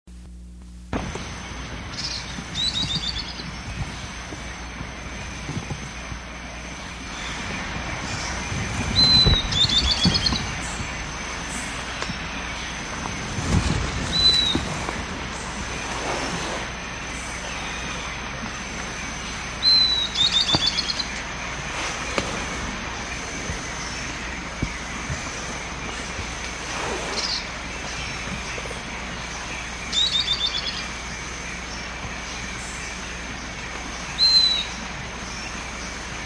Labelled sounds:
Southern Beardless Tyrannulet (Camptostoma obsoletum)
- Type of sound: song
- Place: Cristalino Jungle Lodge, MT, Brazil
- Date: 2002-06-12 7:05